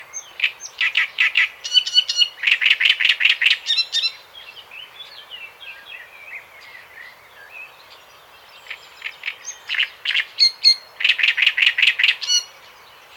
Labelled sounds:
Great Reed Warbler (Acrocephalus arundinaceus)
- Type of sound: song
- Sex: male
- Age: adult
- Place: Zagreb, City of Zagreb, Croatia
- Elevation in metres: 110
- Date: 2023-05-31 17:30
- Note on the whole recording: XC805796, XC805788